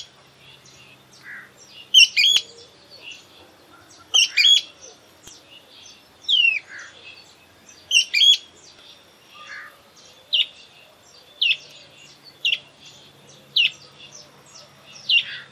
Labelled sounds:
Sooty-fronted Spinetail (Synallaxis frontalis)